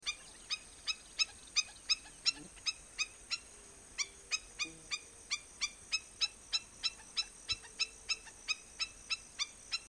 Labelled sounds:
Black-necked Stilt (Himantopus mexicanus)
- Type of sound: call
- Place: Presa cajon de Peñas 2, Mexico
- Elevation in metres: 140
- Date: 2013-02-26 19:00